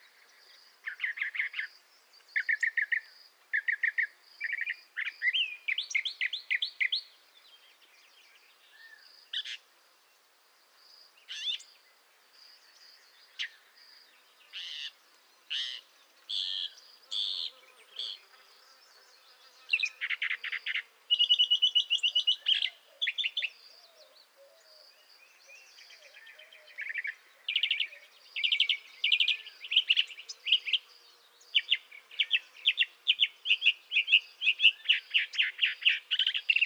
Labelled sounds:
Northern Mockingbird (Mimus polyglottos)
- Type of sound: song